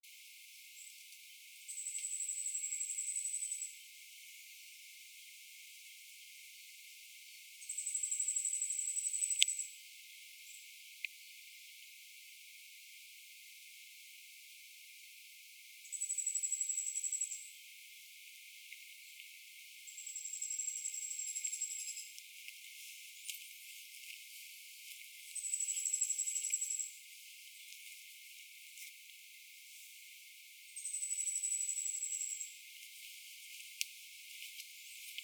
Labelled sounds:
Eurasian Wryneck (Jynx torquilla)
- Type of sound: call
- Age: juvenile
- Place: Cheboksary, gorod Cheboksary, Республика Чувашская - Чувашия, Russian Federation
- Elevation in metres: 190
- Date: 2014-07-08 11:00